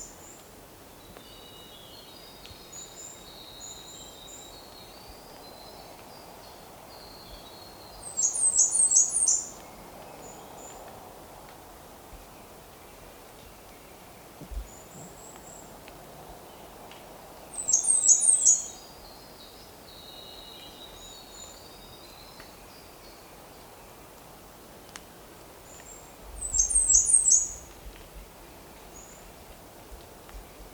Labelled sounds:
American Redstart (Setophaga ruticilla)
- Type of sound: song